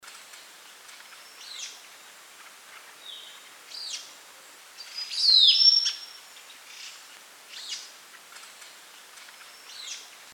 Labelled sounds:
Javan Cuckooshrike (Coracina javensis)
- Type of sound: call
- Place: Mt Ijen access road, Kabupaten Banyuwangi, Jawa Timur, Indonesia
- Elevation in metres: 1700
- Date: 2019-02-20 07:37
- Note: At 5s